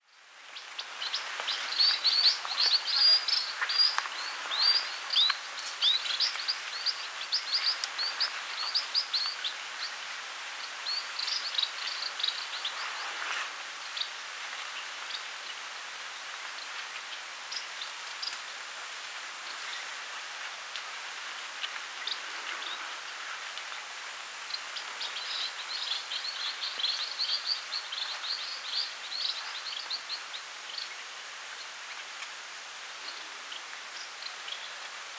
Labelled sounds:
White-rumped Munia (Lonchura striata)
- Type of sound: call, song
- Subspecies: subsquamicollis
- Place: Pha Chong Sai, Muang Yai, Wiang Kaen District, Chiang Rai, Thailand
- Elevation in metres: 650
- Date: 2023-01-28 16:25